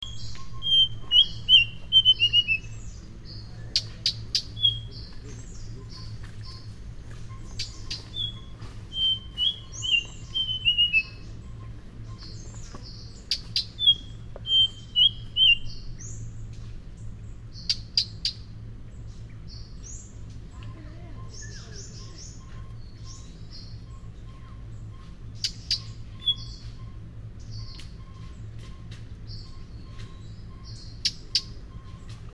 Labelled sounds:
Pale Blue Flycatcher (Cyornis unicolor)
- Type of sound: call, song
- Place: Digboi Oilfields, Assam, India
- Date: 2006-03-27